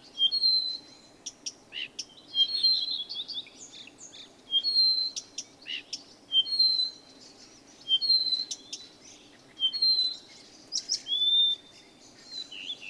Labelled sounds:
Blyth's Reed Warbler (Acrocephalus dumetorum)